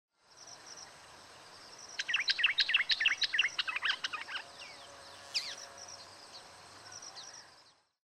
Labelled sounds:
Dark-capped Bulbul (Pycnonotus tricolor)
- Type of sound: call
- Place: Chiengi area, Luapula province, Zambia
- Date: 2016-09-19 17:30